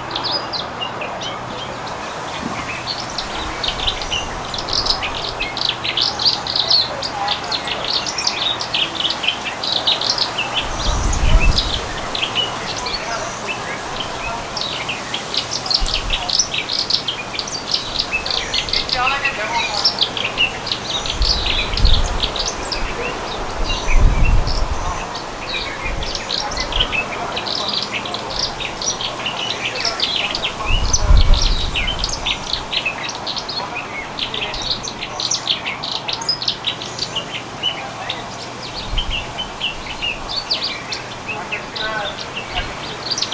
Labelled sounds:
Orange River White-eye (Zosterops pallidus)
- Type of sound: song